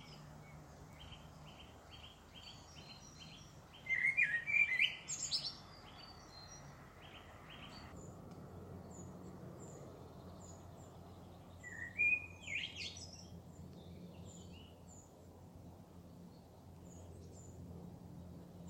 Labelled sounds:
Common Blackbird (Turdus merula)
- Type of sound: song